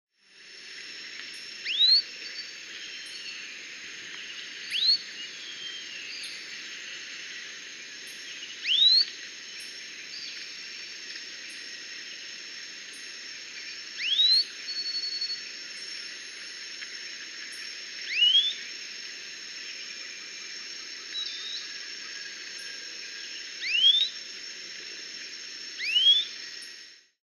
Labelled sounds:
Long-tailed Tyrant (Colonia colonus)
- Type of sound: call
- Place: Mozeskreek area, W Suriname, Suriname
- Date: 2014-03-10 07:00